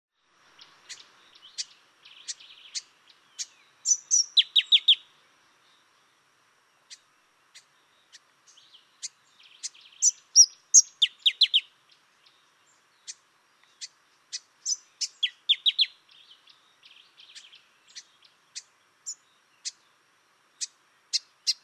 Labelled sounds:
Grey Sunbird (Cyanomitra veroxii)